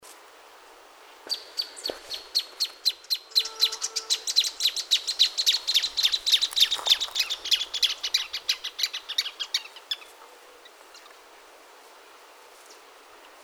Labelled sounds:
Plain Thornbird (Phacellodomus inornatus)
- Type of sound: duet, song
- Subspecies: castilloi
- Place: Hato Pinero, Cojedes, Venezuela
- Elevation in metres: 70
- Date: 2008-01-25 13:10